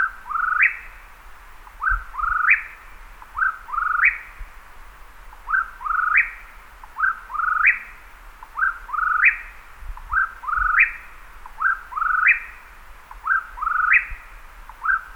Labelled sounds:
Mexican Whip-poor-will (Antrostomus arizonae)
- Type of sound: song